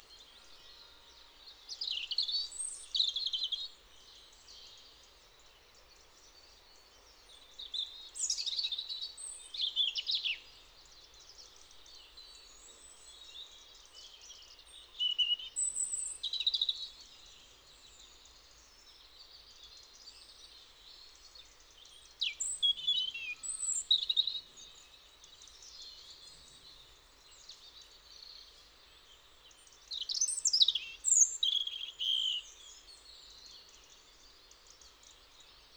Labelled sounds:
European Robin (Erithacus rubecula)
- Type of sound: imitation, song
- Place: F44 - LA-CHAPELLE-SUR-ERDRE, center, France
- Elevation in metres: 30
- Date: 2024-01-04 08:15
- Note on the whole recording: mimicry dunnock?